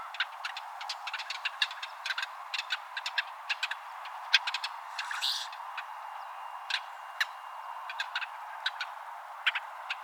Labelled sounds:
Brewer's Blackbird (Euphagus cyanocephalus)